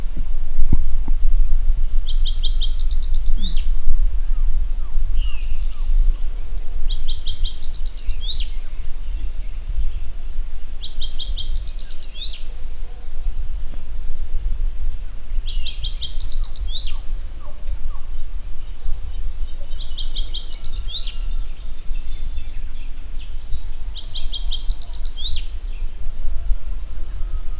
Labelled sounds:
Yellow-eyed Junco (Junco phaeonotus)
- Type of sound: call, song
- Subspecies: oaxacae
- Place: Route 175 near Ixtlán de Juárez, Oaxaca, Mexico
- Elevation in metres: 2100
- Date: 2007-05-30 07:30